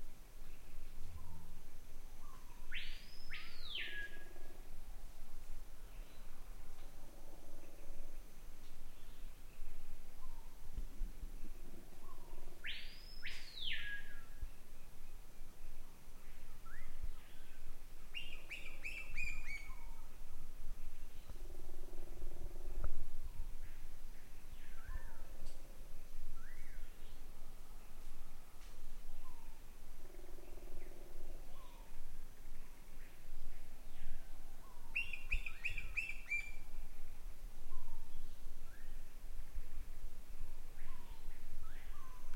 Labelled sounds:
Cream-colored Woodpecker (Celeus flavus)